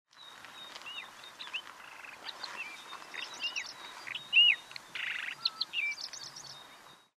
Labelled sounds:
Ant-eating Chat (Myrmecocichla formicivora)
- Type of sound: song
- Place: Chelmsford Nature Reserve, Kwazulu-Natal, South Africa
- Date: 2014-10-26 07:00